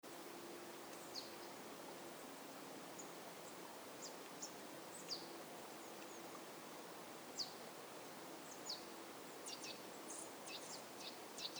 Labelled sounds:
Eurasian Nuthatch (Sitta europaea)
- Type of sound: call
- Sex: female, uncertain
- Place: Bobingen / Schwettinger -in Bayern, Germany
- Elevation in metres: 516
- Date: 2018-11-10